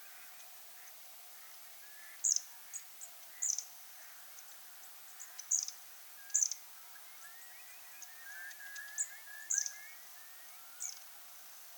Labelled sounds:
Long-tailed Tit (Aegithalos caudatus)
- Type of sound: call
- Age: adult
- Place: Tacumshin Lake (East End), County Wexford, Ireland
- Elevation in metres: 0
- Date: 2024-01-14 08:00
- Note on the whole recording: Feeding flock, excitement calls, long, dawn